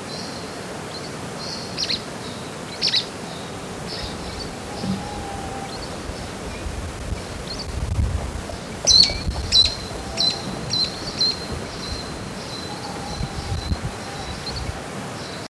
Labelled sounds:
Brown-backed Chat-Tyrant (Ochthoeca fumicolor)
- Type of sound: dawn song